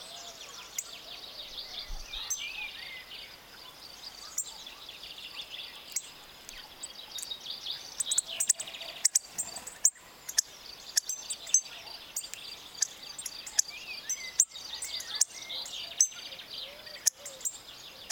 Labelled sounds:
Hawfinch (Coccothraustes coccothraustes)
- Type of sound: call